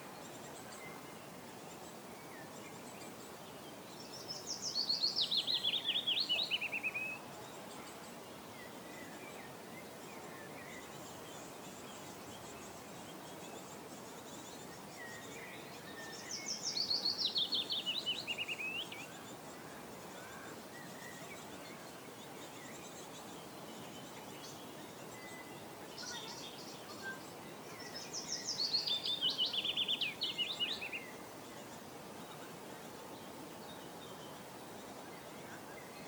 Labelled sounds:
Willow Warbler (Phylloscopus trochilus)
- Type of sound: song